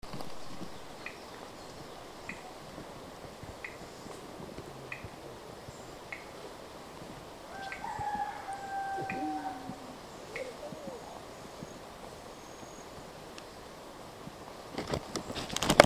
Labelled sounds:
Orange Fruit Dove (Ptilinopus victor)
- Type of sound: call
- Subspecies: victor
- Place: Bobby's Farm, Nabogiono, Waiyevo, Taveuni, Fiji
- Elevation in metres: 30
- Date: 2013-09-13 15:30
- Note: Male calling at Bobby's farm, sat mid-levels